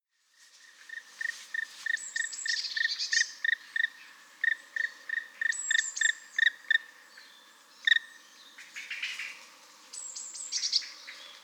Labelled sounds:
Black Woodpecker (Dryocopus martius)
- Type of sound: flight call
- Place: Dampierre-en-Yvelines, Yvelines, Île-de-France, France
- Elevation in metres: 100
- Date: 2020-01-25 09:00